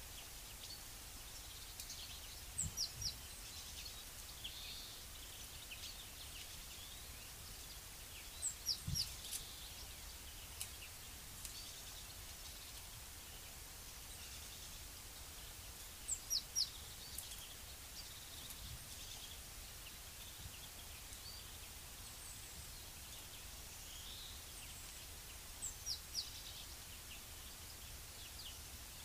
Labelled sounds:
Great Tit (Parus major)
- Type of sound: call